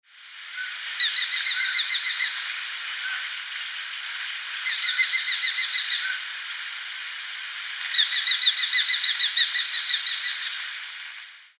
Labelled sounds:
Bat Falcon (Falco rufigularis)
- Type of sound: song
- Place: Acambuco, Tartagal, Salta, Argentina
- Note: MAR05 From Birds Sounds of Southern South America by Lopez-Lanus (2008)